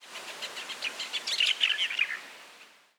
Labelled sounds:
Mauritius Bulbul (Hypsipetes olivaceus)
- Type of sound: call
- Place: Alexandra Falls, Black River Gorges National Park, Savanne District, Mauritius
- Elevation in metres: 650
- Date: 2017-10-03 10:00